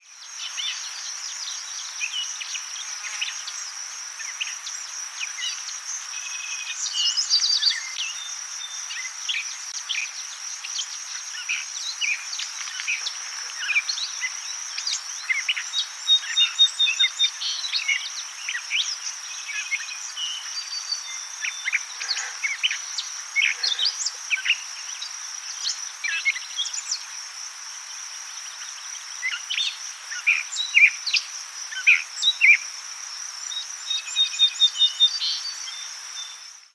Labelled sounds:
Grey Catbird (Dumetella carolinensis)
- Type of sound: song
- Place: CR 70, Routt County, Colorado, United States
- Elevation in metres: 2000
- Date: 2017-06-03 12:40